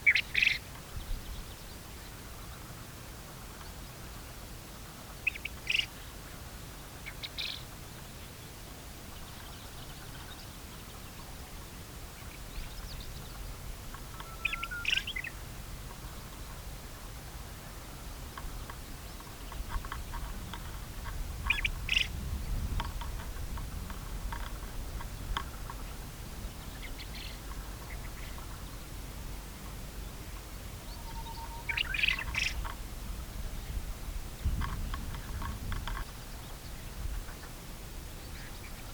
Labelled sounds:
Japanese Quail (Coturnix japonica)
- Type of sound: song